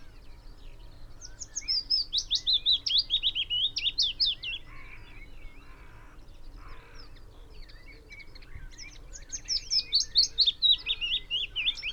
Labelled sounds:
Willow Warbler (Phylloscopus trochilus)
- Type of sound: song